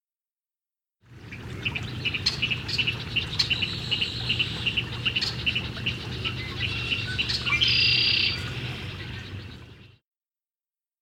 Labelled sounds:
Virginia Rail (Rallus limicola)
- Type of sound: song
- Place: Fraser-Fort George F (near Prince George), Fraser-Fort George, British Columbia, Canada
- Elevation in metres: 700
- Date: 2019-05-09 22:00
- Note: Recorded in a marshy area adjacent to Tabor Lake (off Groveburn Road)